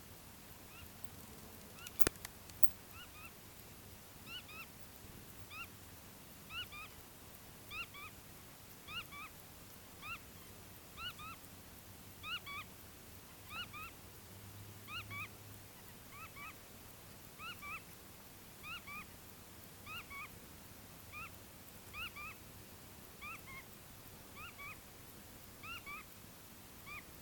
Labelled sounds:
Bar-tailed Godwit (Limosa lapponica)
- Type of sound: nocturnal flight call
- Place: Great Britain (near Dunfermline), Fife, Scotland, United Kingdom
- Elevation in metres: 80
- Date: 2021-08-22 00:16
- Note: Calls recede but then come back louder again, suggesting a small disorientated flock circling in murky conditions